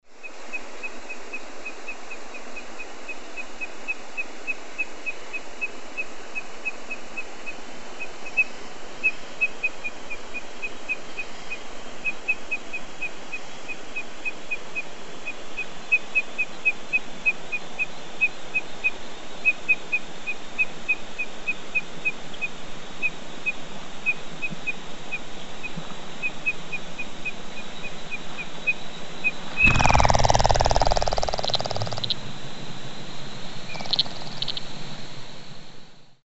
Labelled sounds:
Spotted Nothura (Nothura maculosa)
- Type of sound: song
- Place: Sao Francisco de Paula, Rio Grande do Sul, Brazil
- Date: 2007-04-07